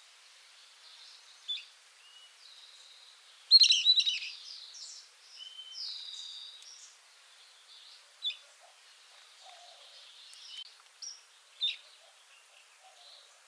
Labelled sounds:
Northern Beardless Tyrannulet (Camptostoma imberbe)
- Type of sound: call